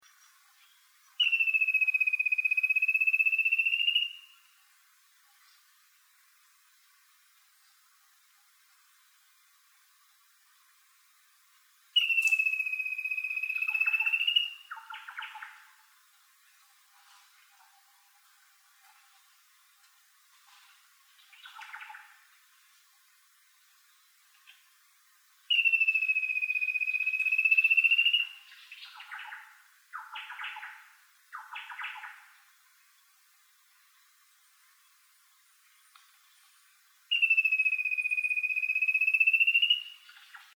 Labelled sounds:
Rufous-capped Antthrush (Formicarius colma)
- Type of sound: song
- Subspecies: ruficeps
- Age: adult
- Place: Reserva Natural da Vale - Linhares, Espirito Santo, Brazil
- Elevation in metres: 70
- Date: 2019-07-15 08:48